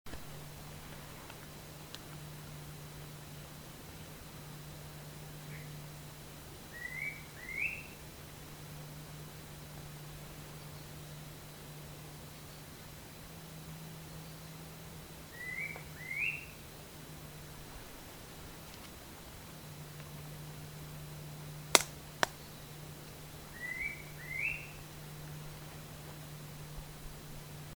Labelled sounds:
Santa Marta Antpitta (Grallaria bangsi)
- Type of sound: song
- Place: El Dorado Lodge, Santa Marta, Magdalena, Colombia
- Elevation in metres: 1900
- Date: 2013-06-13 08:00